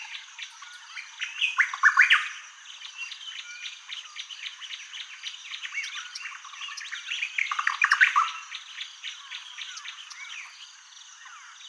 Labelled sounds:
Eastern Nicator (Nicator gularis)
- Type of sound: song
- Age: adult
- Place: Cheringoma, Sofala, Mozambique
- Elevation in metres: 120
- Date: 2019-12-16 07:30
- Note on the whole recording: Bird calling from the canopy of a tall tree in the Coutada forests of central Mozambique in the early morning in summer